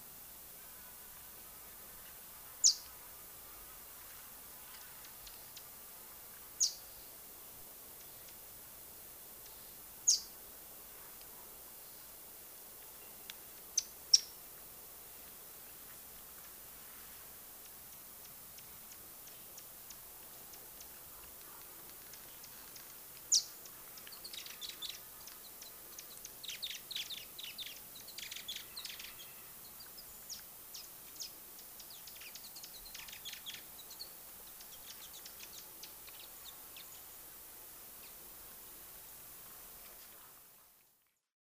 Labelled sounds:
Verdin (Auriparus flaviceps)
- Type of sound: call